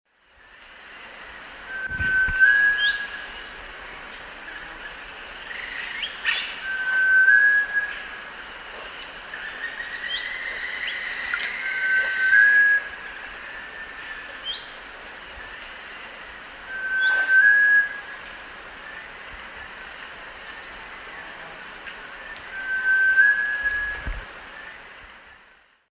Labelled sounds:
Sunbittern (Eurypyga helias)
- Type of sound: song
- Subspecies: helias
- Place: Sucumbíos: Imuyacocha (Lagartococha), Ecuador
- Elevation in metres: 190